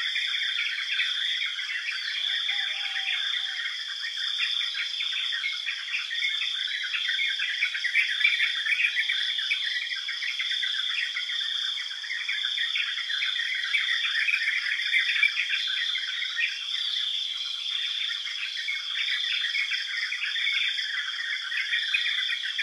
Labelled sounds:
Yellow-vented Bulbul (Pycnonotus goiavier)